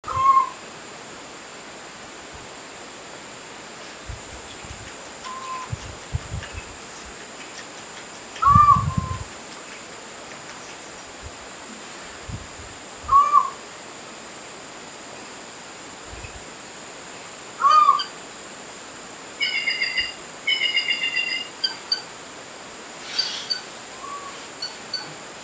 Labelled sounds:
White-naped Jay (Cyanocorax cyanopogon)
- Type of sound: call, song
- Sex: female, male
- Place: Santa Rita do Novo Destino, Goiás, Chácara Jayrson, Brazil
- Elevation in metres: 500
- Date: 2018-04-29 12:18